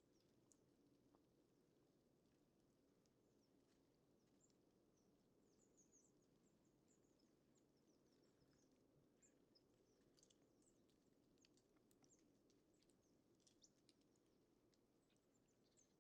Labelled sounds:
Great Spotted Woodpecker (Dendrocopos major)
- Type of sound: drumming